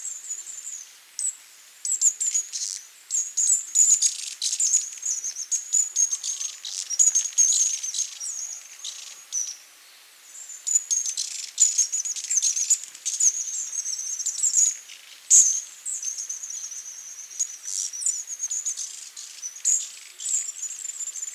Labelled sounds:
Green-backed Firecrown (Sephanoides sephaniodes)
- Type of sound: call